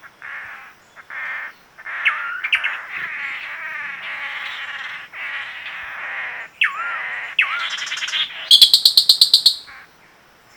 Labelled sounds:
Blue Manakin (Chiroxiphia caudata)